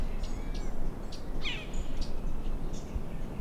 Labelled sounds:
Bronze-winged Woodpecker (Colaptes aeruginosus)
- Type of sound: call
- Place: Maguey Road, San Luis Potosi, Mexico
- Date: 2005-12-30 8:30